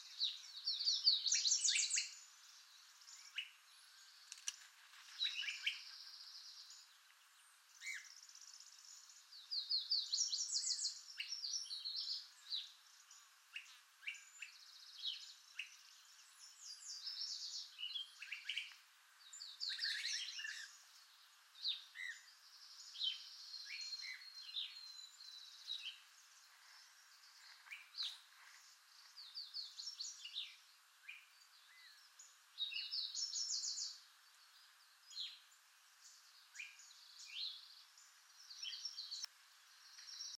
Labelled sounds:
Plumbeous Vireo (Vireo plumbeus)
- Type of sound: song